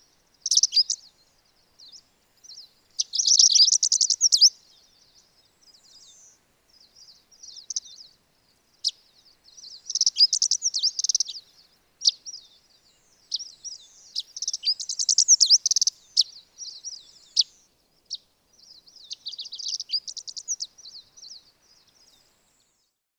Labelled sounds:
Rufous-breasted Accentor (Prunella strophiata)